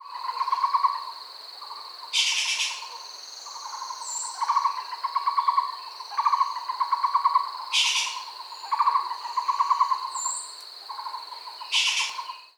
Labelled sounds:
Chinese Barbet (Psilopogon faber)
- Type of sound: song
- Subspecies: faber
- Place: Jianfengling, Hainan, China
- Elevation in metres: 1000
- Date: 2018-12-13 10:00